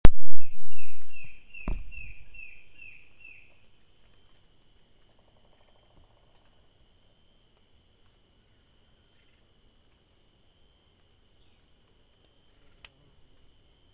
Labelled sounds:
Black-headed Antbird (Percnostola rufifrons)
- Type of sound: song
- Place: Presidente Figueredo, Brazil
- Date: 2009-04-12
- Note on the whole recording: track T2022